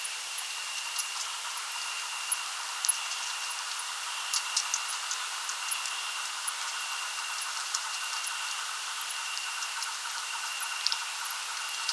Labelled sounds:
Red-necked Nightjar (Caprimulgus ruficollis)
- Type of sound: song
- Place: Parque Nacional de Monfragüe (near Torrejón el Rubio), Cáceres, Extremadura, Spain
- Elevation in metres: 260
- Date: 2018-07-01 07:00